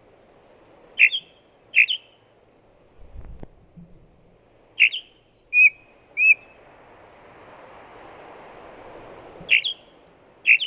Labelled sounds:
Ring Ouzel (Turdus torquatus)
- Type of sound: song